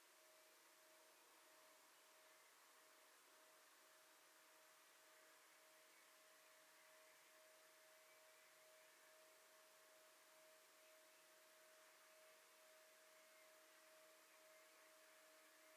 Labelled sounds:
Water Rail (Rallus aquaticus)
- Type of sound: nocturnal flight call